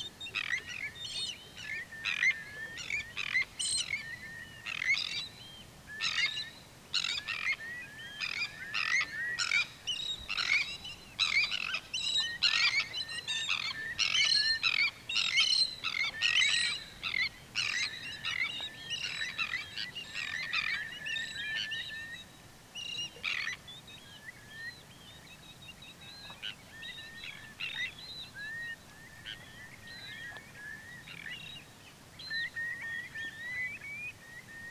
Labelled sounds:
Sandwich Tern (Thalasseus sandvicensis)
- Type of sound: nocturnal flight call